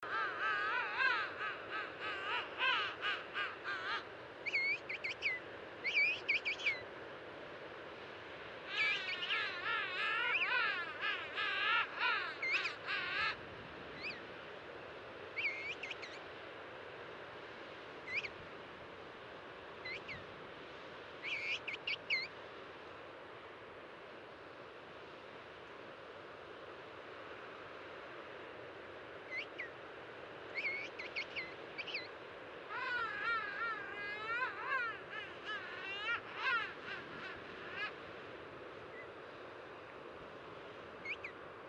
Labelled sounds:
King Penguin (Aptenodytes patagonicus)
- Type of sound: begging call, call
- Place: Bahia Inutil, San Clemente, XII Region, Chile
- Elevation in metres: 0
- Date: 2015-04-15 15:00
- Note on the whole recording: juvenile bird begging and adult calling while feeding juvenile